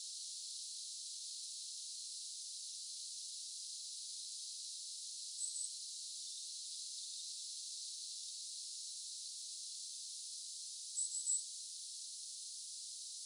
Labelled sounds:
Goldcrest (Regulus regulus)
- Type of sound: call